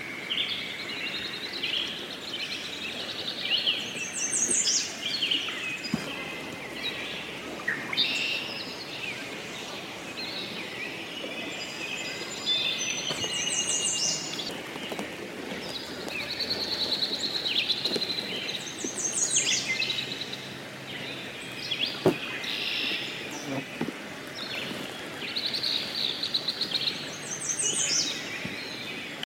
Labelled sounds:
American Redstart (Setophaga ruticilla)
- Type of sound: song